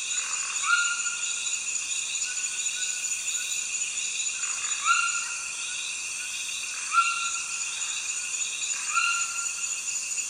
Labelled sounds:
White-throated Toucan (Ramphastos tucanus)
- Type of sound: call